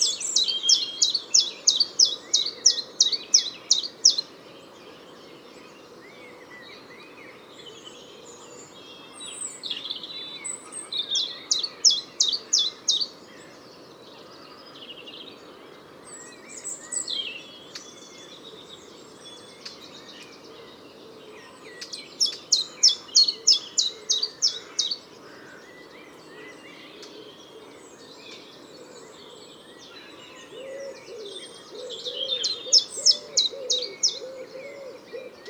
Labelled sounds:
Common Chiffchaff (Phylloscopus collybita)
- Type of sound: song
- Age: adult
- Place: Chigborough Lakes Nature Reserve, Essex, England, United Kingdom
- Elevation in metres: 10
- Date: 2024-04-08 06:35
- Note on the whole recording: The bird was hidden in trees close to a lake